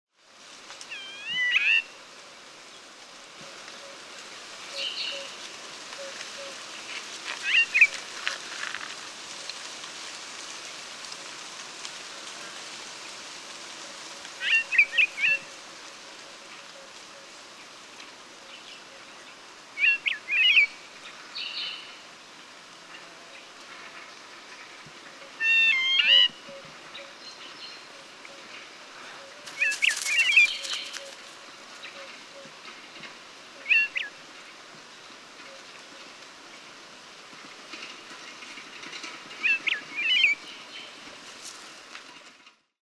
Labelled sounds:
Violet-backed Starling (Cinnyricinclus leucogaster)
- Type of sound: song
- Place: Kasanka National Park, Northern Province, Zambia
- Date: 2016-09-23 07:00